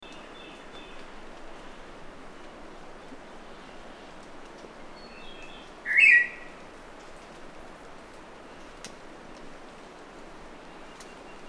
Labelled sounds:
Amami Thrush (Zoothera major)
- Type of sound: song
- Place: Yuwandake area, Amami Island, Japan
- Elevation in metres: 550
- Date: 2013-06-16 08:50
- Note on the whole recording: Singing from mid-canopy in deciduous forest. Same individual as on XC155984, XC155985, XC155986 after playback